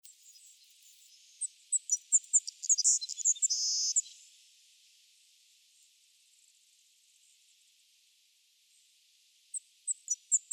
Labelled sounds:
Savannah Sparrow (Passerculus sandwichensis)
- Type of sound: call, song
- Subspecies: sanctorum
- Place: Isla San Benito Oeste, Baja California, Mexico
- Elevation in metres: 10
- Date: 2019-02-09 11:14
- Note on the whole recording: same bird as one in recording at 11:04 a.m. ( XC465400) and probably some others; some good songs and calls, the tick notes coming from a different bird; one of the better recordings; interval altered at 1:19, where annotation of 13 seconds was removed